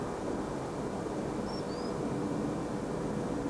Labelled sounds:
Common Sandpiper (Actitis hypoleucos)
- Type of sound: flight call, nocturnal flight call
- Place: Reims, Marne, Grand Est, France
- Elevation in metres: 100
- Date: 2020-09-02 23:00